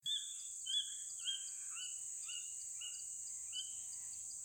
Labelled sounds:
Yellow-spotted Honeyeater (Meliphaga notata)
- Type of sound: call
- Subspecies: mixta
- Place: Black Mountain Road, Kuranda, Australia
- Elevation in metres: 340
- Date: 2019-12-30 18:18